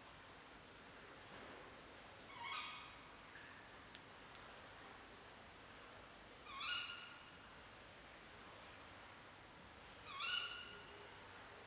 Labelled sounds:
Tawny Owl (Strix aluco)